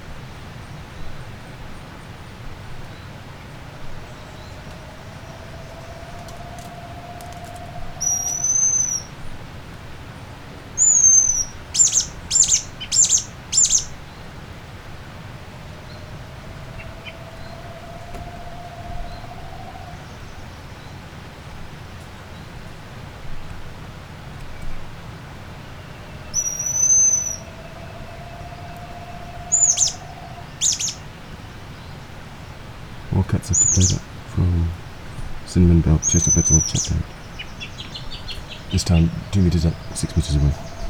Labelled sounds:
Maroon-belted Chat-Tyrant (Ochthoeca thoracica)
- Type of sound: song